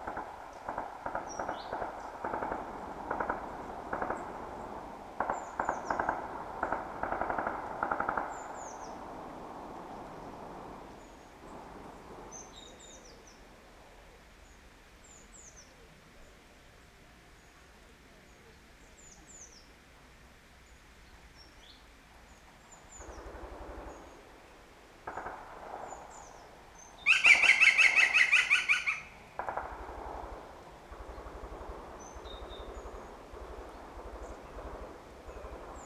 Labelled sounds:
European Green Woodpecker (Picus viridis)
- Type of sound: song